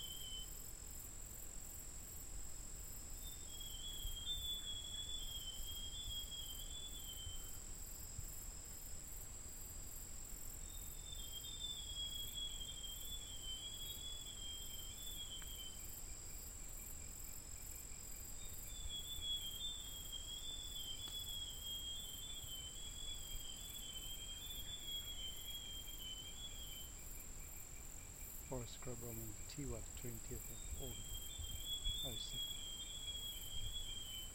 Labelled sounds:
Forest Scrub Robin (Cercotrichas leucosticta)
- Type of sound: song